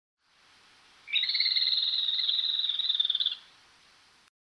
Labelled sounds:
Striped Woodpecker (Veniliornis lignarius)
- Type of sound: call
- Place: Parque Nacional Lanin (Puerto Canoas), Neuquen, Argentina
- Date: 2002-02-19